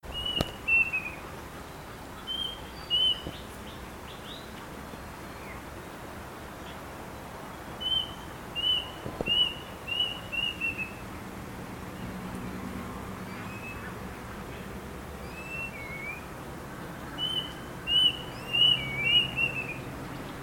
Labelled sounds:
Plaintive Cuckoo (Cacomantis merulinus)
- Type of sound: song
- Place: BangPu Wetland Nature Trail, Thailand
- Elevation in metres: 0
- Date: 2019-06-15 08:30